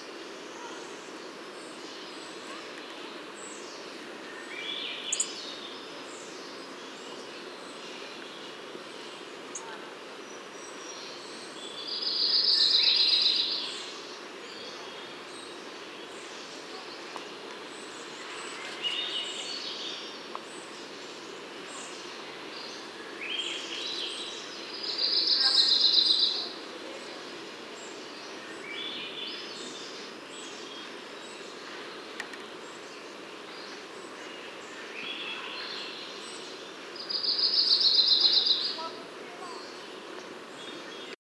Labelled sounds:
Wilson's Warbler (Cardellina pusilla)
- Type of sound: song